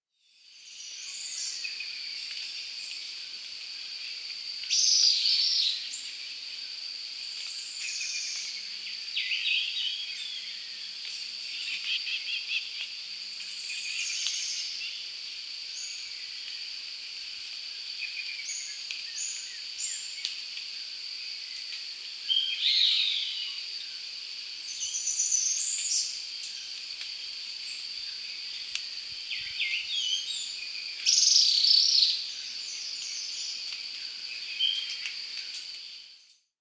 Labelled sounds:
Ecuadorian Tyrannulet (Phylloscartes gualaquizae)
- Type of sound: song
- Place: Abra Patricia road, San Martín, Peru
- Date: 2007-12-31 09:30
- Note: ID certainty 100%. (Archiv. tape 524 side A track 13 seq. A)